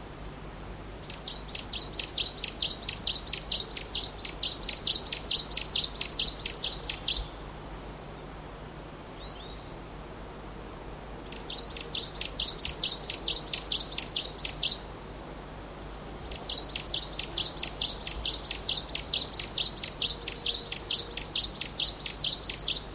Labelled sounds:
Chinese Leaf Warbler (Phylloscopus yunnanensis)
- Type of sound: song